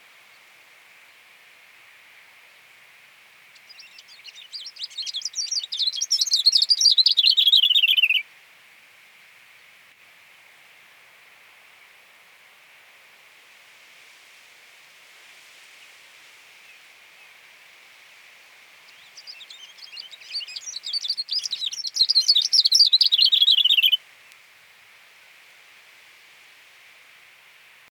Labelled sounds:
Cape Grassbird (Sphenoeacus afer)
- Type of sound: song